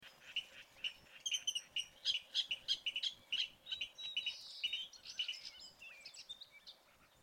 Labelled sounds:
Virginia Rail (Rallus limicola)
- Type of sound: call, song
- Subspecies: friedmanni
- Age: adult
- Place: Localidad Ciénegas del Lerma, Texcalyacac, Mexico
- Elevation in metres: 2600
- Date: 2021-10-10 18:30